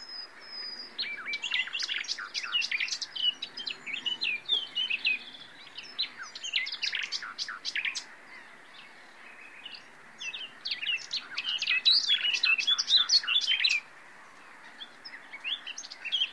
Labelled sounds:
Common Nightingale (Luscinia megarhynchos)
- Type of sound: song